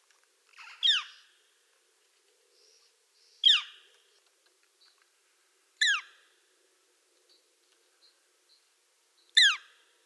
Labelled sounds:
Northern Flicker (Colaptes auratus)
- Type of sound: call